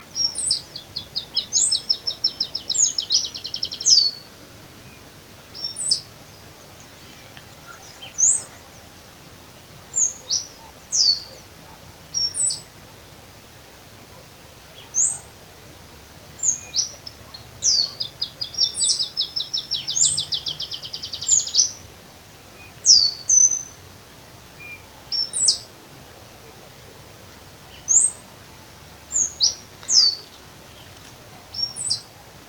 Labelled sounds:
Grey-browed Brushfinch (Arremon assimilis)
- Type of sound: song
- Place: Chiquinquirá, Boyacá, Colombia
- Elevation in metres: 2600
- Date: 2017-01-07 16:36